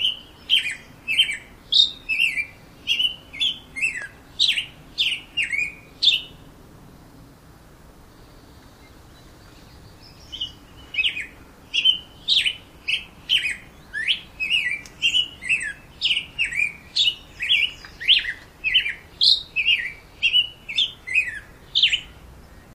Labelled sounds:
Black-headed Grosbeak (Pheucticus melanocephalus)
- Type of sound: song